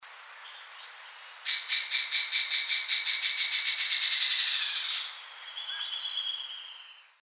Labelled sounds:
Buff-browed Foliage-gleaner (Syndactyla rufosuperciliata)
- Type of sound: song
- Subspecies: rufosuperciliata
- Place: Itatiaia National Park. Agulhas Negras road, Brazil
- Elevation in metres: 1800
- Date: 2001-03-17 06:03